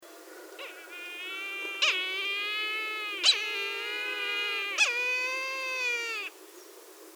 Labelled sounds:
Brahminy Kite (Haliastur indus)
- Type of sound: call, song
- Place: Aldona, North Goa, Goa, India
- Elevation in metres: 0
- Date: 2013-12-10 10:23